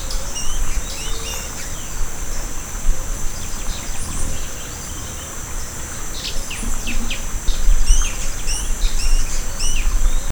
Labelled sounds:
Snowy-bellied Hummingbird (Saucerottia edward)
- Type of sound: song
- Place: Camino de Peñas Blancas, Torti, Panama
- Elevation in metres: 200
- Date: 2018-03-22 07:35